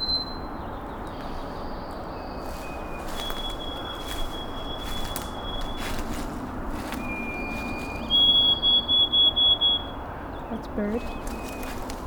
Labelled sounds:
White-throated Sparrow (Zonotrichia albicollis)
- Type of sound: song